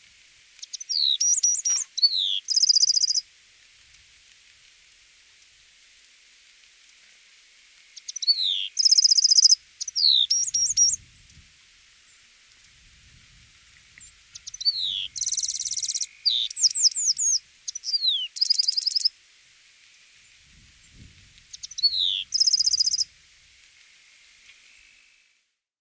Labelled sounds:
Grass Wren (Cistothorus platensis)